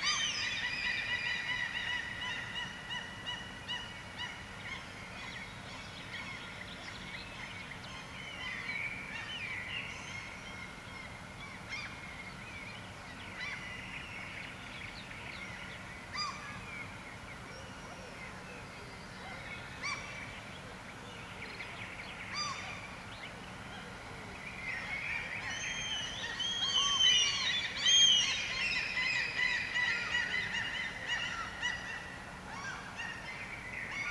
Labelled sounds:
Common Gull (Larus canus)